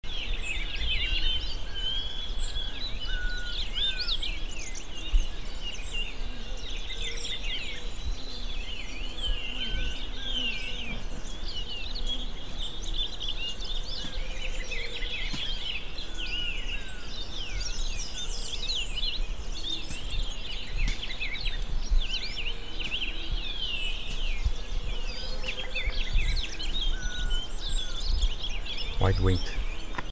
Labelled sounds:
White-winged Brushfinch (Atlapetes leucopterus)
- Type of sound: call
- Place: Quebrada Shambo, Zona Reservada Laquipampa, Ferrenafe, Lambayeque, Peru
- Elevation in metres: 1400